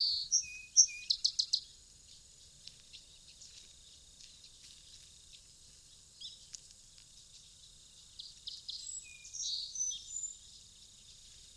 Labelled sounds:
Song Sparrow (Melospiza melodia)
- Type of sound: song
- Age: adult
- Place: Topolobampo, Ahome, Sinaloa, Mexico
- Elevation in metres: 0
- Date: 2020-01-29 07:00